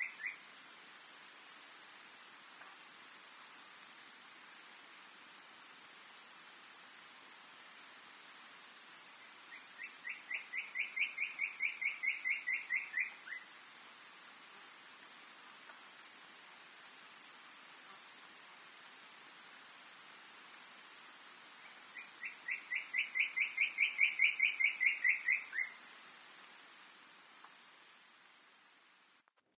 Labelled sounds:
Cocoa Woodcreeper (Xiphorhynchus susurrans)
- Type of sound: song